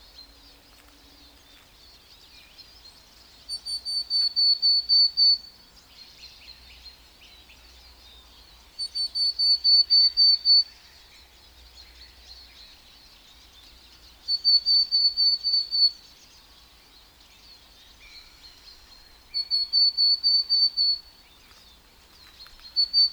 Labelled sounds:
Willow Tit (Poecile montanus)
- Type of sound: song